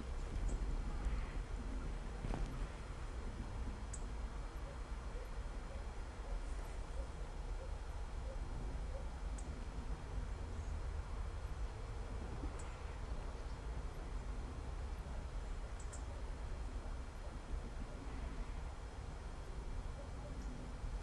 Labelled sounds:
Hawfinch (Coccothraustes coccothraustes)
- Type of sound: call